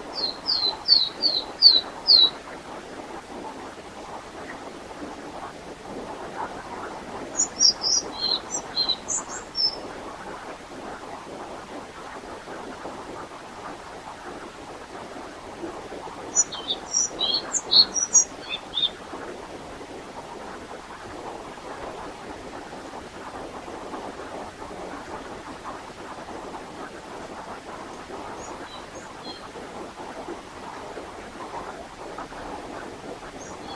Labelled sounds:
Semicollared Flycatcher (Ficedula semitorquata)